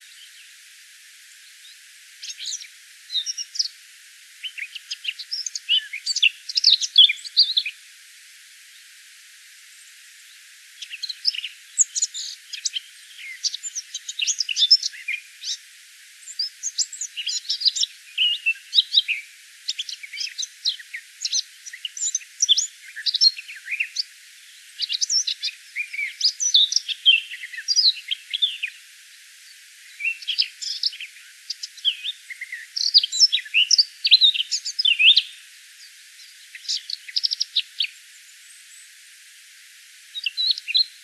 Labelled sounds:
Eurasian Blackcap (Sylvia atricapilla)
- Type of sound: subsong
- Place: Augsburg, Siebentischwald, east Siebenbrunner Quellflur, Germany
- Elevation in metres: 500
- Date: 2013-08-02 08:00